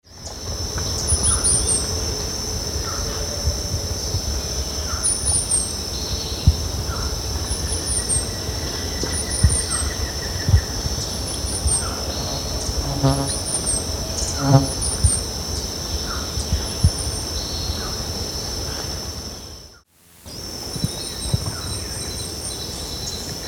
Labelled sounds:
Ecuadorian Piedtail (Phlogophilus hemileucurus)
- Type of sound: call
- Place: Morona-Santiago: e-slope Cord. de Cutucú: Uuntsuants, Ecuador
- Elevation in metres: 900
- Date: 2002-01-26 6:50